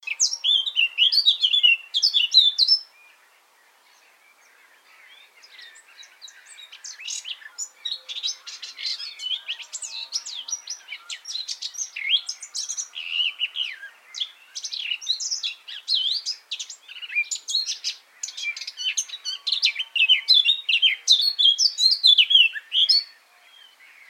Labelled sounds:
Eurasian Blackcap (Sylvia atricapilla)
- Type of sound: song
- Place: Schelle, Antwerpen, Vlaanderen, Belgium
- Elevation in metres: 10
- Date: 2017-04-17 18:30